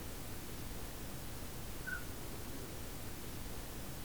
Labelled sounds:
Northern Pintail (Anas acuta)
- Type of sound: nocturnal flight call
- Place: Cuenca Alta del Manzanares (near Soto del Real), Madrid, Comunidad de Madrid, Spain
- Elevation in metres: 950
- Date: 2022-03-14 05:30